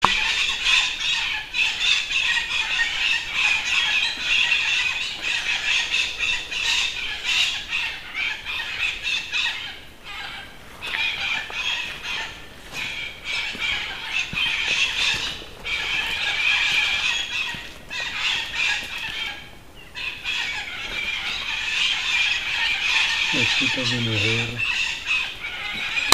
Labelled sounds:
Golden-plumed Parakeet (Leptosittaca branickii)
- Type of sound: call
- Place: Manizales, Manizales, Caldas, Colombia
- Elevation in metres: 2100
- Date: 2015-06-06 12:30